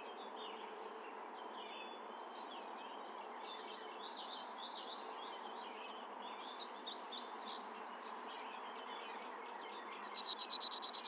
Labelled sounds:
Prairie Warbler (Setophaga discolor)
- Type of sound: song